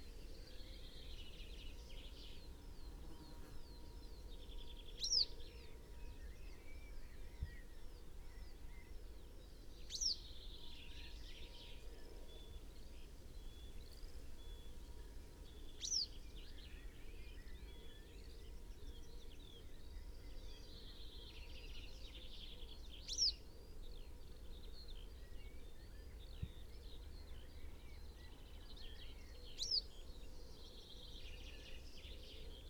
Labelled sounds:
Western Yellow Wagtail (Motacilla flava)